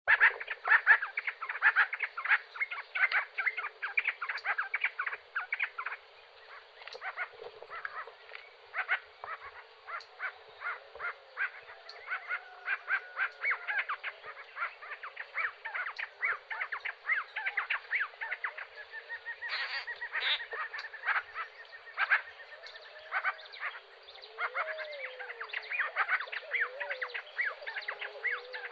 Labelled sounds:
Rufous-backed Wren (Campylorhynchus capistratus)
- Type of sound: call, song
- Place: Morazan, El Salvador
- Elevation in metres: 1400
- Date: 2014-01-15 09:00